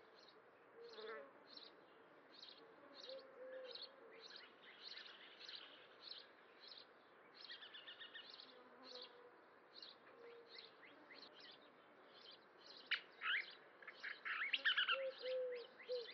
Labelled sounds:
Eurasian Collared Dove (Streptopelia decaocto)